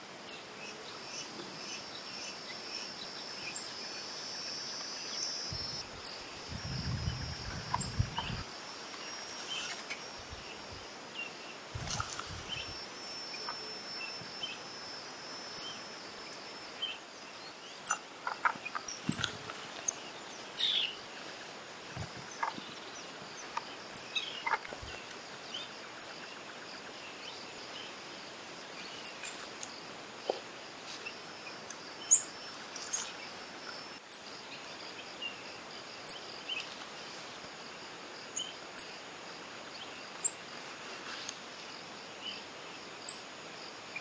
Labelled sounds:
Saffron-billed Sparrow (Arremon flavirostris)
- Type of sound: call
- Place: Santa Rita do Novo Destino, Goiás, Chácara Jayrson, Brazil
- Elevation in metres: 500
- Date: 2021-09-10 8:46